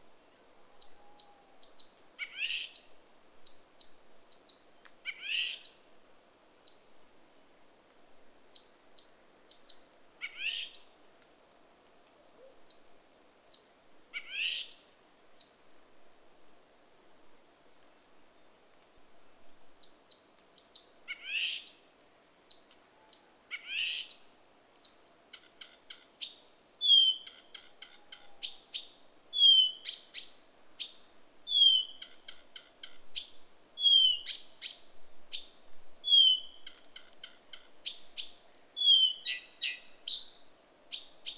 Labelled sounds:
Blyth's Reed Warbler (Acrocephalus dumetorum)